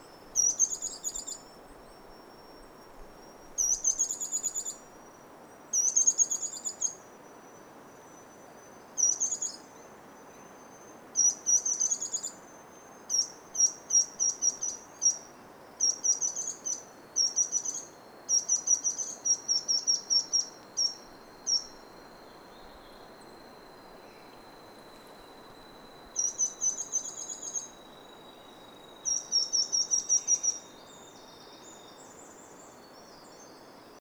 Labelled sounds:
Taiwan Fulvetta (Fulvetta formosana)
- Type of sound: call